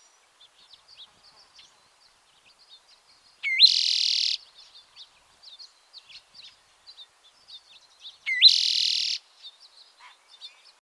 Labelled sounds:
Spotted Towhee (Pipilo maculatus)
- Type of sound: call